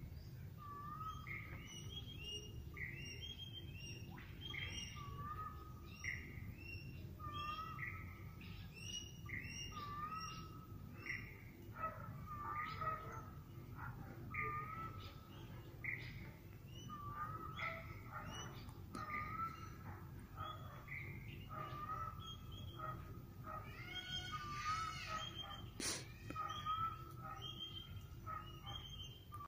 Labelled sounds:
Pacific Koel (Eudynamys orientalis)